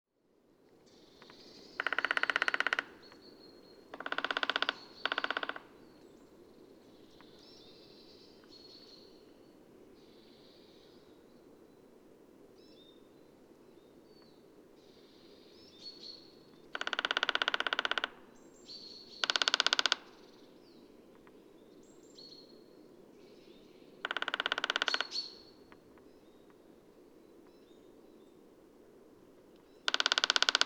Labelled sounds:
Lesser Spotted Woodpecker (Dryobates minor)
- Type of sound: call, drumming
- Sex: male
- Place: Hulta hage, Tiveden Västergötland, Sweden
- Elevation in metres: 160
- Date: 2015-03-28 11:11